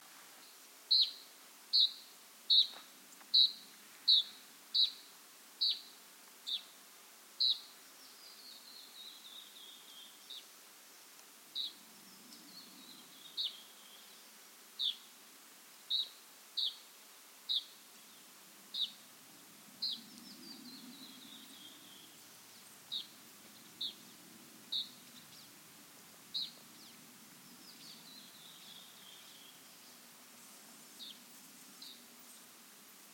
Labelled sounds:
Canyon Wren (Catherpes mexicanus)
- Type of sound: call
- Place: Bill Williams River NWR, Arizona, United States
- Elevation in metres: 150
- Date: 2012-11-30 10:45
- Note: Individual calling after a bout of singing. Another singing in the background. Calling from a sheer cliff over a river bottom